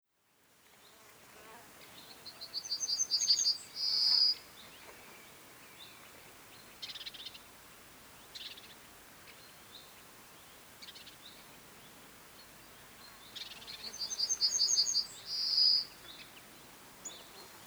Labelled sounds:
Yellowhammer (Emberiza citrinella)
- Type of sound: song
- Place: Naturpark Stromberg-Heuchelberg, Baden-Württemberg, Germany
- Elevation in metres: 300
- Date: 2015-07-21
- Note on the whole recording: Some trees and hedge, surrounded by farmland. Early evening